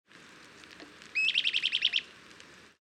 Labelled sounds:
Bran-colored Flycatcher (Myiophobus fasciatus)
- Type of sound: day-time song
- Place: Cuesta de Obispo road, Salta, Argentina
- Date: 2013-10-15 10:00